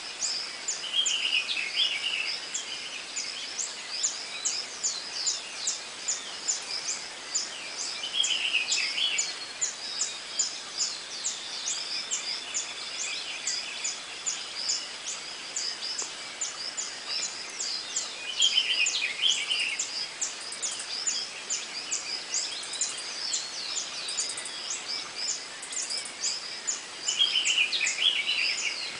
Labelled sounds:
Bay-chested Warbling Finch (Castanozoster thoracicus)
- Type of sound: song
- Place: Praia Grande, Santa Catarina, Brazil
- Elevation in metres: 800
- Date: 2011-11-26 04:45